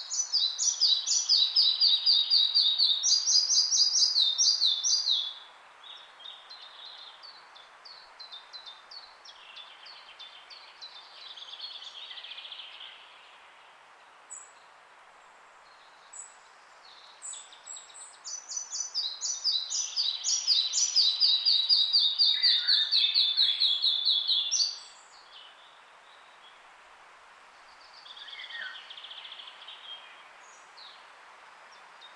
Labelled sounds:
Red-breasted Flycatcher (Ficedula parva)